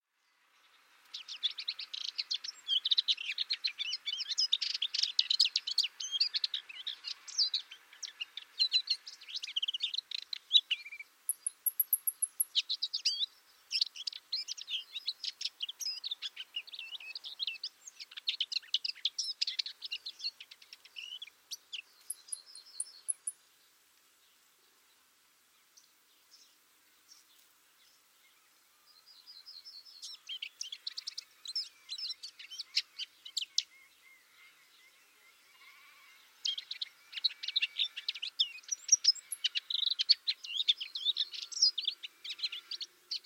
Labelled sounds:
Lesser Whitethroat (Curruca curruca)
- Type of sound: song
- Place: Håa, Levanger, Nord-Trøndelag, Norway
- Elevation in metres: 10
- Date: 2018-05-13 13:00